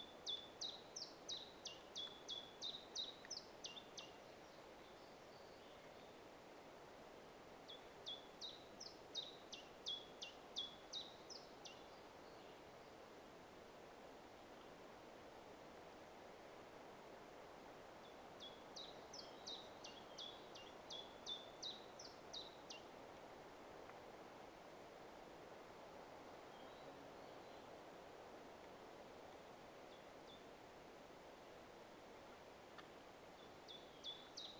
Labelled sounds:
Common Chiffchaff (Phylloscopus collybita)
- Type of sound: song